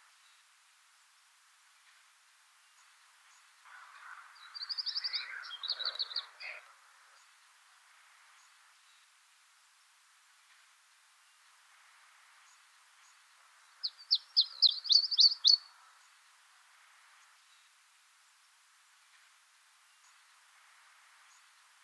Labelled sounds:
Iberian Chiffchaff (Phylloscopus ibericus)
- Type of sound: song